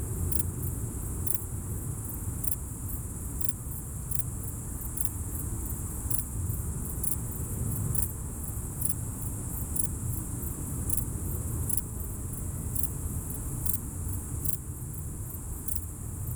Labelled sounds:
Dark Bush-cricket (Pholidoptera griseoaptera)
- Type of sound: calling song